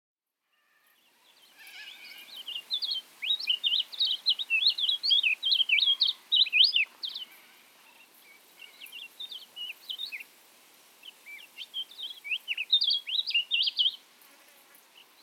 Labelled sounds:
Canary White-eye (Zosterops luteus)
- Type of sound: song
- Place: Karumba, Carpentaria Shire, Queensland, Australia
- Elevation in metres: 0
- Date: 2022-02-03 08:30